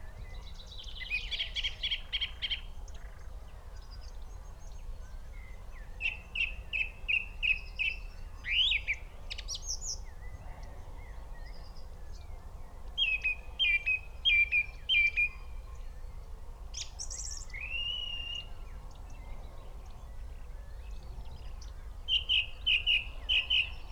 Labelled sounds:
Song Thrush (Turdus philomelos)
- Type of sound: song